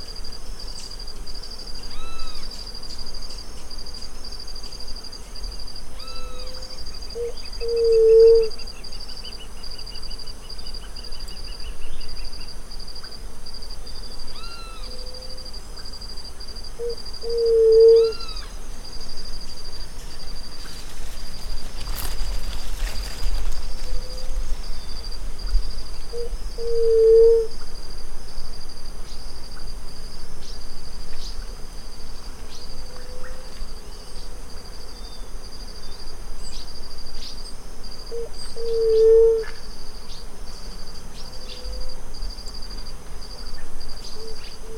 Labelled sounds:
White-tipped Dove (Leptotila verreauxi)
- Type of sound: song